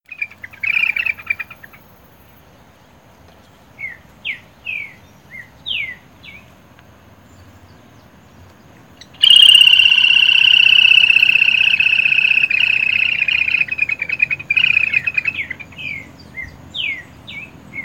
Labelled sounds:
Russet-crowned Crake (Rufirallus viridis)
- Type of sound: song
- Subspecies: brunnescens
- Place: Cocorna.Antioquia, Colombia
- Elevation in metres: 1100
- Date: 2018-06-03 12:00